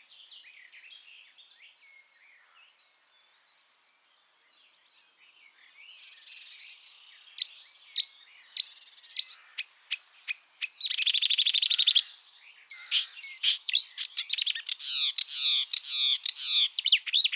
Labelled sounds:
Marsh Warbler (Acrocephalus palustris)
- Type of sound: song